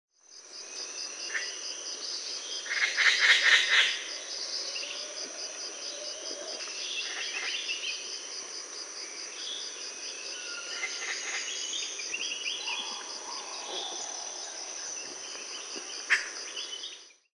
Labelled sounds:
Bornean Black Magpie (Platysmurus aterrimus)
- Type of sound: call
- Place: Deremakot forest reserve, Sabah, Borneo, Malaysia
- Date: 2017-02-09 08:00